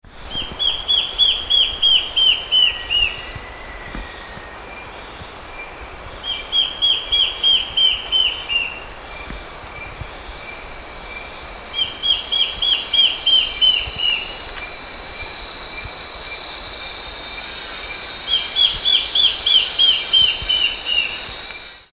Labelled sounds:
Black-faced Antbird (Myrmoborus myotherinus)
- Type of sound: song
- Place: Pantiacolla Lodge, Madre de Dios, Peru
- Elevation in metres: 450
- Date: 2011-09-25 9:24
- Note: Not seen well. After playback. Understory of terra firme